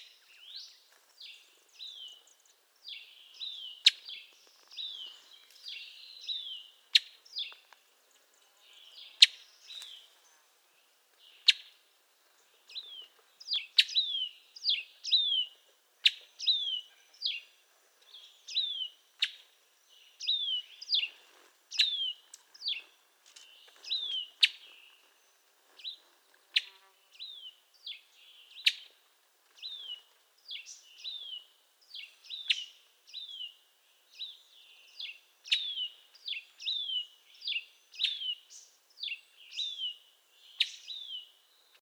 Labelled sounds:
Hepatic Tanager (Piranga hepatica)
- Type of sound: call